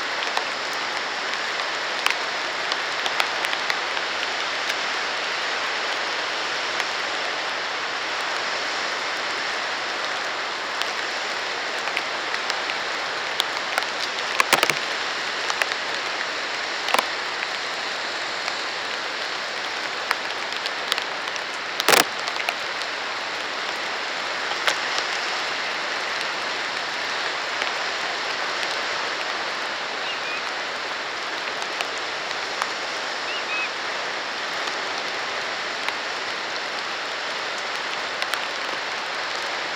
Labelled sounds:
Bar-tailed Godwit (Limosa lapponica)
- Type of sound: nocturnal flight call